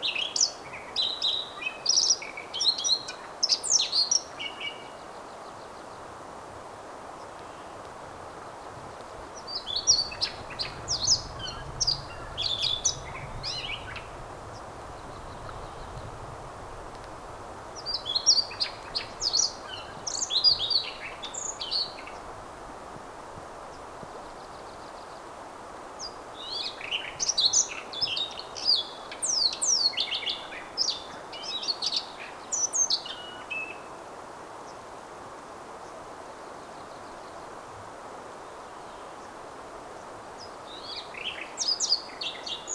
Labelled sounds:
Siberian Rubythroat (Calliope calliope)
- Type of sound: song